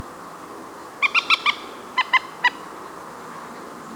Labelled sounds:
Common Moorhen (Gallinula chloropus)
- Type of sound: flight call
- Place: Maarn, Utrechtse Heuvelrug, Utrecht, Netherlands
- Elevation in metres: 10
- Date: 2019-07-14 02:00